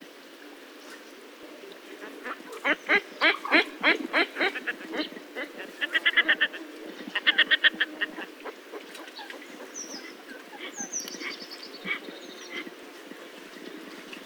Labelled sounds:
Red-necked Grebe (Podiceps grisegena)
- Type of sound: call
- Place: Comuna Maliuc, Județul Tulcea, Romania
- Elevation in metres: 0
- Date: 2014-06-26 12:00